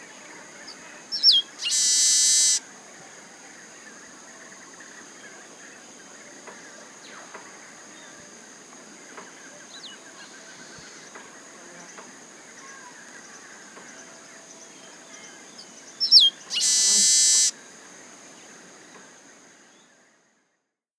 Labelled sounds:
Red-breasted Blackbird (Leistes militaris)
- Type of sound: song
- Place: Reserva Natural Palmarí, Rio Javarí, AM, Brazil
- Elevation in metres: 80
- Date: 2018-08-17 17:00